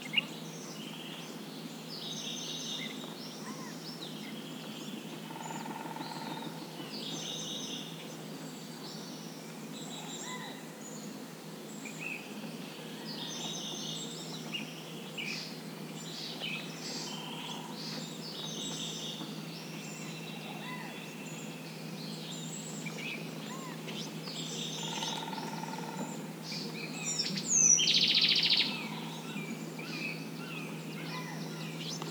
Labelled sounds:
Bewick's Wren (Thryomanes bewickii)